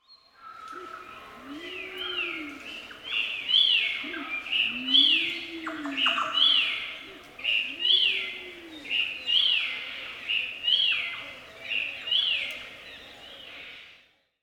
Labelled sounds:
Varied Triller (Lalage leucomela)
- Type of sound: song
- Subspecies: rufiventris
- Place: Middle Point, Northern Territory, Australia
- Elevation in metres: 20
- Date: 2012-10-25 08:30